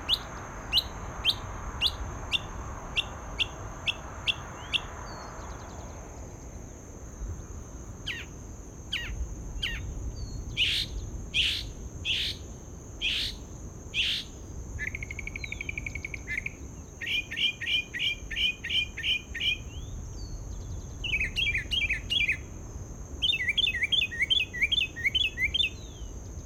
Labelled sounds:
Northern Mockingbird (Mimus polyglottos)
- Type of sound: song